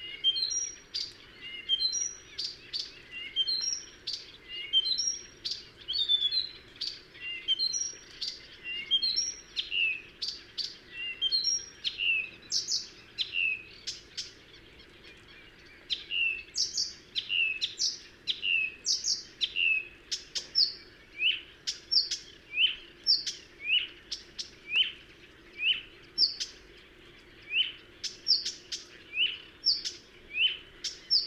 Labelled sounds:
Blyth's Reed Warbler (Acrocephalus dumetorum)
- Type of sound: song